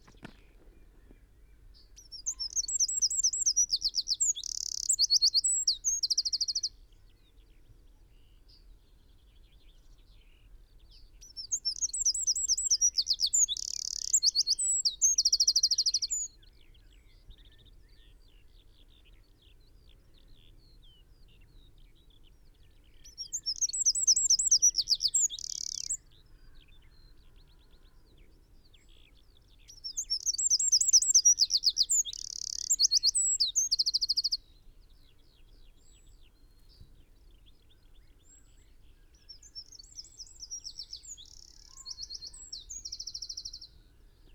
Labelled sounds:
Eurasian Wren (Troglodytes troglodytes)
- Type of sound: song
- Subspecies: troglodytes
- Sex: male
- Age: adult
- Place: Ryedale District (near Helperthorpe), North Yorkshire, England, United Kingdom
- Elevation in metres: 90
- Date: 2020-04-01 07:34
- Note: Wren song ... dpa 4060s in parabolic to MixPre3 ... not filtered ... background noise